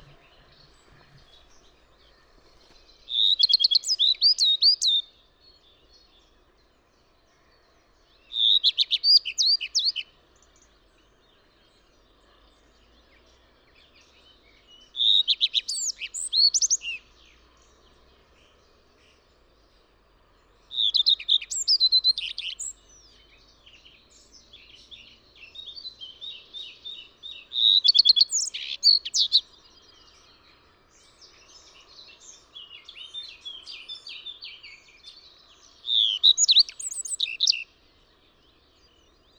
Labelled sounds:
Common Redstart (Phoenicurus phoenicurus)
- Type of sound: song
- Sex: male
- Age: adult
- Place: Neckartailfingen, Ziegelhalde, Stuttgart, Baden-Württemberg, Germany
- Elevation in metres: 320
- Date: 2023-04-30 8:00